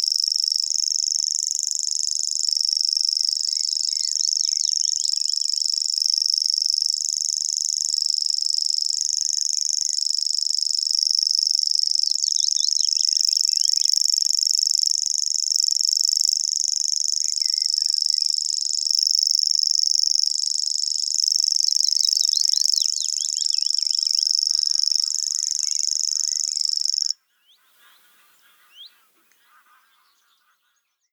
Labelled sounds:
Common Grasshopper Warbler (Locustella naevia)
- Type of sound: song